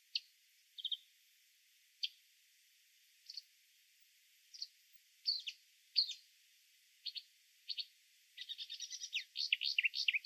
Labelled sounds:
Marsh Warbler (Acrocephalus palustris)
- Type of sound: song